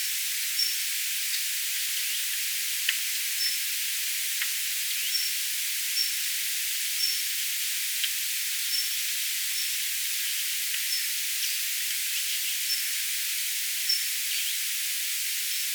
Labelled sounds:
Daurian Redstart (Phoenicurus auroreus)
- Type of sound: call